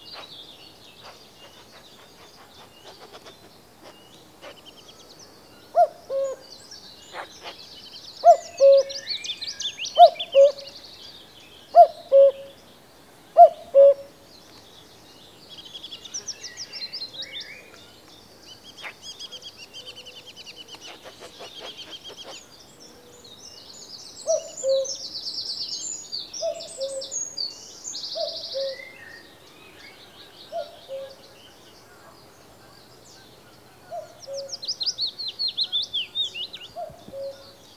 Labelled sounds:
Common Cuckoo (Cuculus canorus)